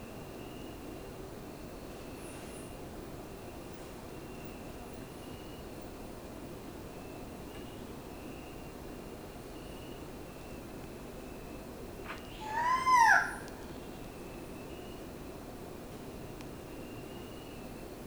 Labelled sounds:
Black-banded Owl (Strix huhula)
- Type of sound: call